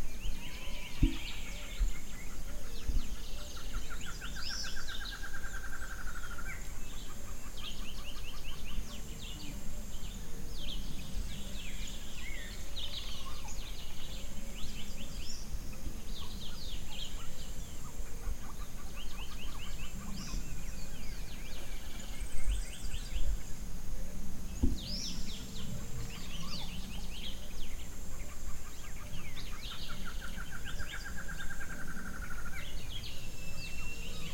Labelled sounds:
Barred Antshrike (Thamnophilus doliatus)
- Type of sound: song